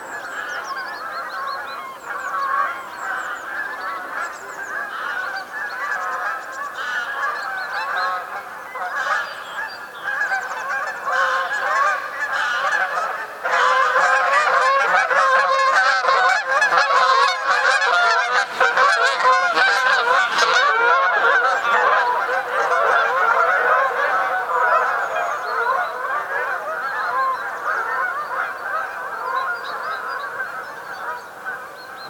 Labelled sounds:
Canada Goose (Branta canadensis)
- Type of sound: call, flight call
- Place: Essen, Antwerpen, Vlaanderen, Belgium
- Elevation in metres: 30
- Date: 2018-09-29 00:00